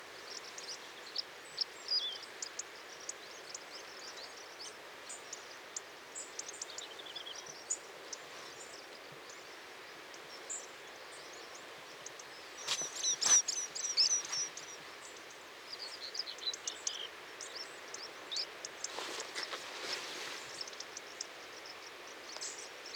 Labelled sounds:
European Rock Pipit (Anthus petrosus)
- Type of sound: call, social calls
- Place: Île-de-Sein, Finistère, Bretagne, France
- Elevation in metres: 0
- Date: 2019-10-12 09:00